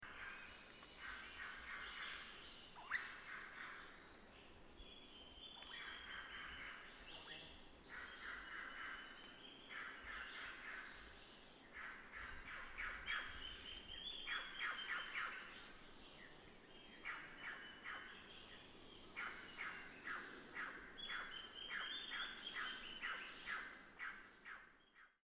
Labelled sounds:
Blue-cheeked Amazon (Amazona dufresniana)
- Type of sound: flight call
- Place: Mana, Laussat, French Guiana
- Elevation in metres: 25
- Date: 2009-08-25